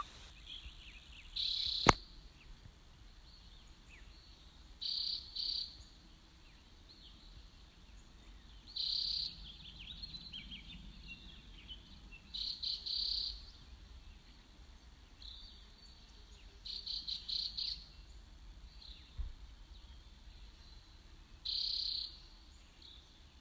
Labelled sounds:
Spotted Towhee (Pipilo maculatus)
- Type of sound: song
- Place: Klamath Falls, Klamath County, Oregon, United States
- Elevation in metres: 1300
- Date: 2016-07-18 07:38